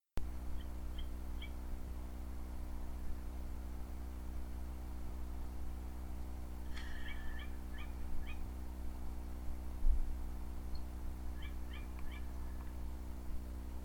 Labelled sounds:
Tawny Owl (Strix aluco)
- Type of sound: call, flight call
- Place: Great Britain (near Warminster), Wiltshire, England, United Kingdom
- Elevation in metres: 110
- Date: 2021-07-19 00:30